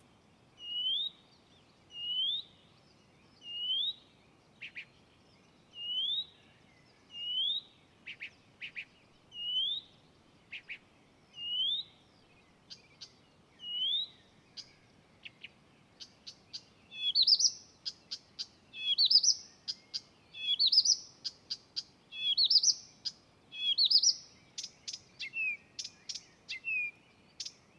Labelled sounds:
Blyth's Reed Warbler (Acrocephalus dumetorum)
- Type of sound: song